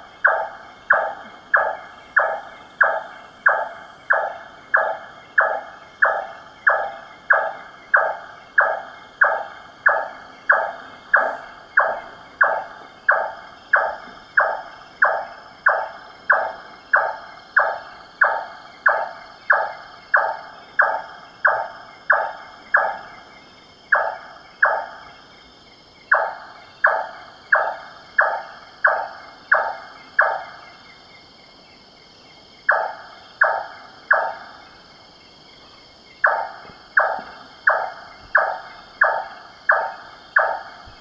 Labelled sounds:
Large-tailed Nightjar (Caprimulgus macrurus)
- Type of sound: song